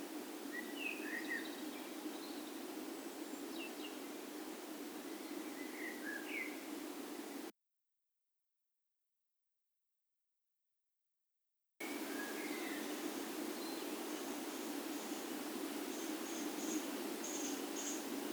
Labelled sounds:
Song Thrush (Turdus philomelos)